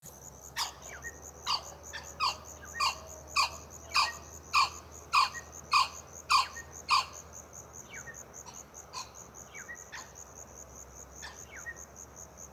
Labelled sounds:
Blue-winged Kookaburra (Dacelo leachii)
- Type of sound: call, duet
- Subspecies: leachii
- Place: Lee Point, Darwin Municipality, Northern Territory, Australia
- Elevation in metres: 10
- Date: 2021-12-15 07:53